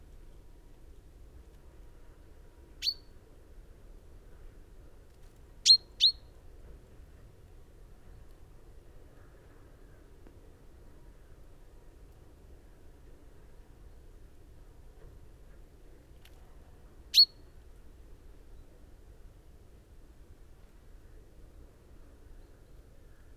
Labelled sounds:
Common Chaffinch (Fringilla coelebs)
- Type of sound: call
- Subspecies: coelebs
- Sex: male
- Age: adult
- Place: Ryedale District(near Helperthorpe), North Yorkshire, England, United Kingdom
- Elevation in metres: 80
- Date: 2021-01-17 09:44